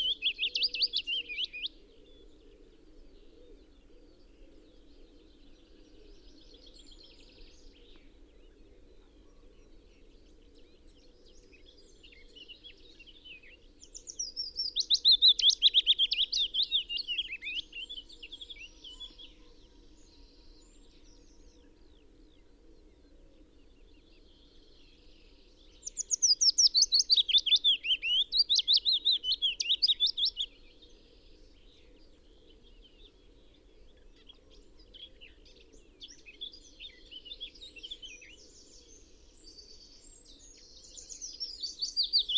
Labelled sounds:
Willow Warbler (Phylloscopus trochilus)
- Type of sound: song